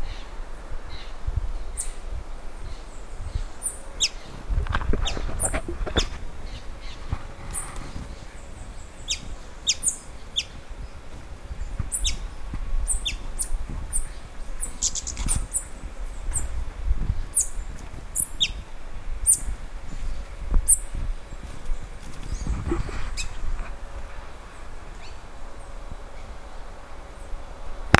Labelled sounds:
Sombre Hummingbird (Eupetomena cirrochloris)
- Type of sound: call, song
- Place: Bairro do Guaraú, Peruíbe, São Paulo State, Brazil
- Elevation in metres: 10
- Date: 2014-08-21 05:30